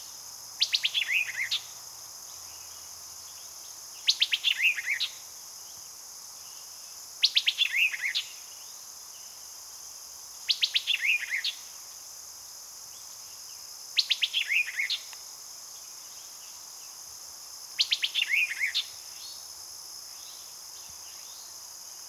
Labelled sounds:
White-eyed Vireo (Vireo griseus)
- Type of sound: song